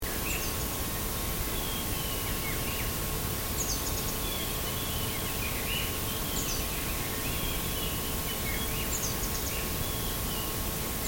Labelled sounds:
African Dusky Flycatcher (Muscicapa adusta)
- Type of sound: song
- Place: Kimhandu Hill, Sinzine camp, Uluguru South F.R, Morogoro Region, Tanzania
- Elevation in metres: 1920
- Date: 1993-11-11 06:05
- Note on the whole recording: Recording poor and rather weak (the species song volume is however very weak). See: Speciation and taxonomy of montane greenbuls in the genus Andropadus (Aves: Pycnonotidae) Steenstrupia 24, 1 (1998): 51-66